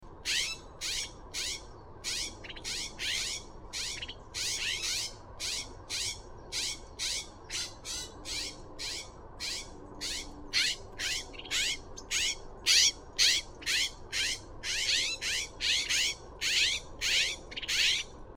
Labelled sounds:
Western Tanager (Piranga ludoviciana)
- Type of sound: call
- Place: Sacramento, Sacramento County, California, United States
- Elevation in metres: 10
- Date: 2014-10-26 08:20
- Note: Behind all the WSJA scolding are WETA calls